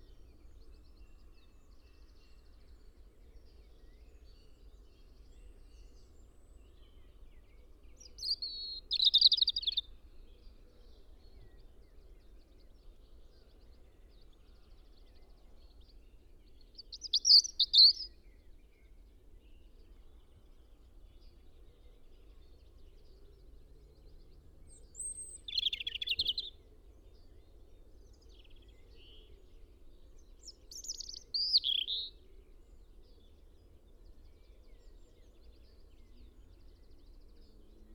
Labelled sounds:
European Robin (Erithacus rubecula)
- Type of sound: song